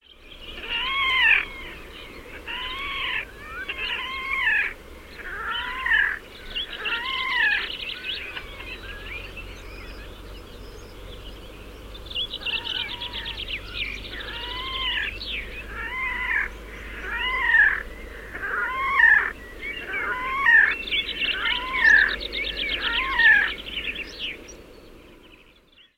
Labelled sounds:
Horned Grebe (Podiceps auritus)
- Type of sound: song
- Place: Kala-altaat, Joutsa, Central Finland, Finland
- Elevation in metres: 110
- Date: 2009-05-18 07:00